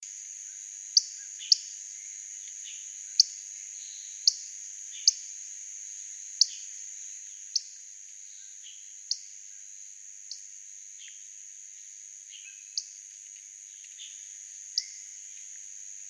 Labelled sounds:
Buff-rumped Warbler (Myiothlypis fulvicauda)
- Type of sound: call
- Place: El Oro: upper Buenaventura reserve, Ecuador
- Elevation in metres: 900
- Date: 2015-07-10 09:00